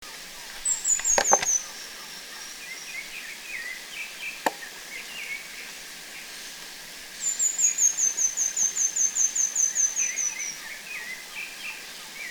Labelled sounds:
Pin-tailed Manakin (Ilicura militaris)
- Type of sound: call, song, wing sound
- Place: São Miguel Arcanjo, São Paulo, Brazil
- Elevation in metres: 800
- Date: 2017-10-27 07:00